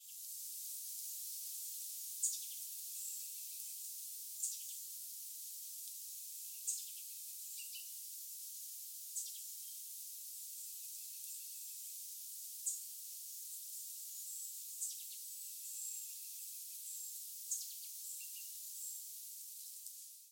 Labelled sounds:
Common Chaffinch (Fringilla coelebs)
- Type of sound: call
- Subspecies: maderensis
- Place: São Vicente, Madeira, Madeira, Portugal
- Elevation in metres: 320
- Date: 2016-09-24 19:30
- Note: Foraging call. While foraging through the scrubs Madeira Chaffinches produce a different call then the usual contact call